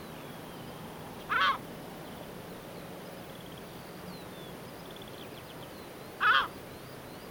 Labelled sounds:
Lesser Black-backed Gull (Larus fuscus)
- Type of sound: flight call
- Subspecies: intermedius
- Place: Saint-Rambert-d'Albon, Drôme, Auvergne-Rhône-Alpes, France
- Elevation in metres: 160
- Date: 2020-04-04 09:30